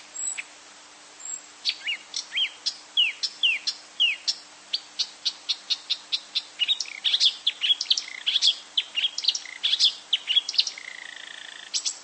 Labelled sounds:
Marsh Warbler (Acrocephalus palustris)
- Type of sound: song